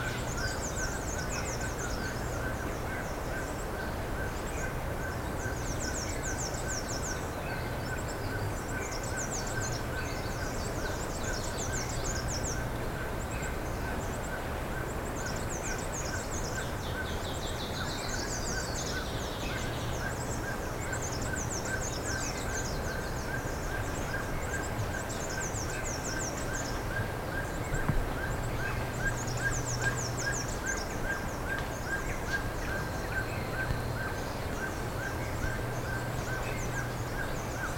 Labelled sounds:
Andean Guan (Penelope montagnii)
- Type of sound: call